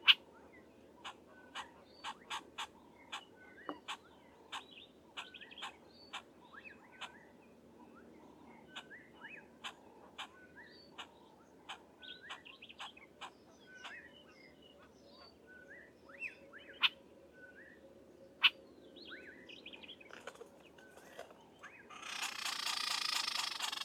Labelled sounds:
Southern Tchagra (Tchagra tchagra)
- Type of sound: alarm call, call
- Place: Ndlambe Local Municipality (near Boesmansriviermond), Western District, Eastern Cape, South Africa
- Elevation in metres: 10
- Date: 2021-09-04 09:00